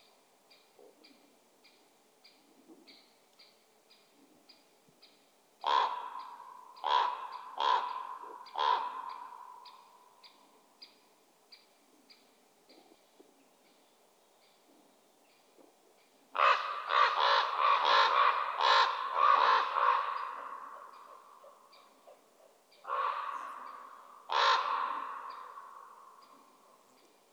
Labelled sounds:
Northern Raven (Corvus corax)